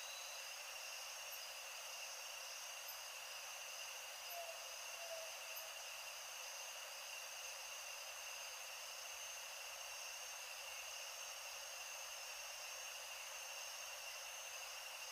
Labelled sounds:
Yellow-legged Tinamou (Crypturellus noctivagus)
- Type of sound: song